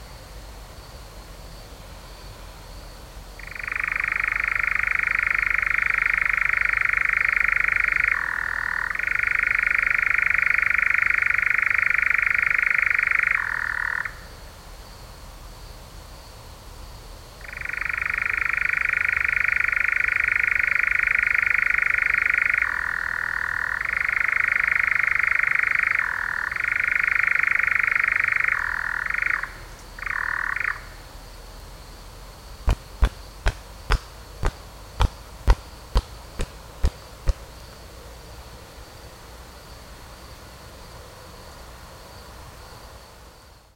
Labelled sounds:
European Nightjar (Caprimulgus europaeus)
- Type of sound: song